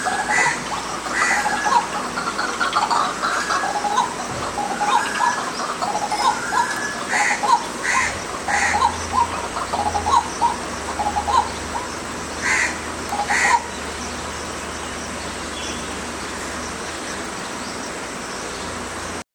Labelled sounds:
White-breasted Waterhen (Amaurornis phoenicurus)
- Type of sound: call